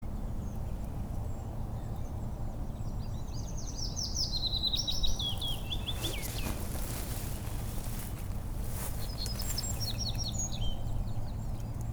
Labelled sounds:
Willow Warbler (Phylloscopus trochilus)
- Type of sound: song
- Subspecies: yakutensis
- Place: Noyabrsk, Gorod Noyabr'sk, Yamalo-Nenetskiy, Russian Federation
- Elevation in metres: 90
- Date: 2018-06-01 18:30